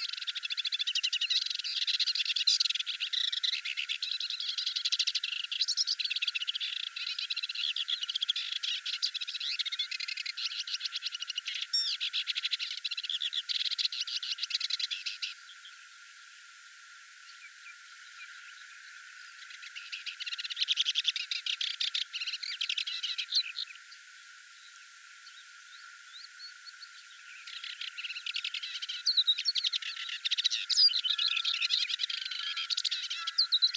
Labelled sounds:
Sykes's Warbler (Iduna rama)